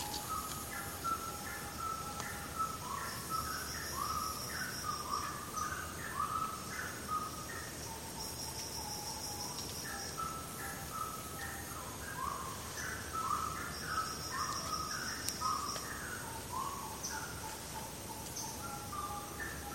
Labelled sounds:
Grey-cowled Wood Rail (Aramides cajaneus)
- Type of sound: song
- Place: Parque Zoobotânico da Universidade Federal do Acre, Brazil
- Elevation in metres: 160
- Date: 2017-10-28 09:05